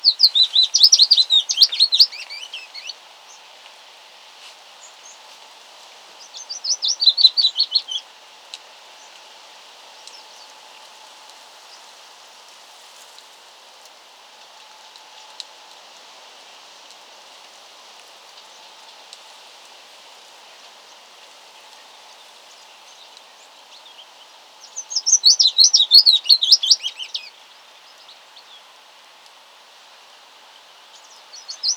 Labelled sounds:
Willow Warbler (Phylloscopus trochilus)
- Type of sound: song
- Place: Vic-la-Gardiole, Hérault, Occitanie, France
- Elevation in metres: 0
- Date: 2018-04-02 07:00